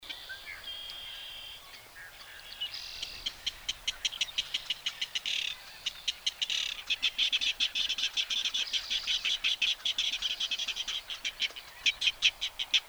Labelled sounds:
Clapper Rail (Rallus crepitans)
- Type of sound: call
- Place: Moore's Beach, Delmont, NJ, United States
- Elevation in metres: 0
- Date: 2022-06-03 08:36